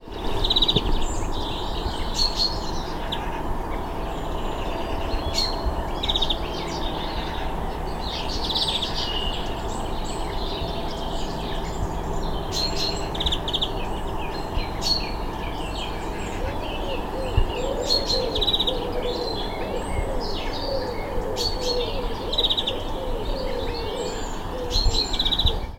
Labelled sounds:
European Greenfinch (Chloris chloris)
- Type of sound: call
- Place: Arrondissement de Saint-Brieuc (near Guerlédan), Côtes-d'Armor, Bretagne, France
- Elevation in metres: 130
- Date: 2022-02-19 10:30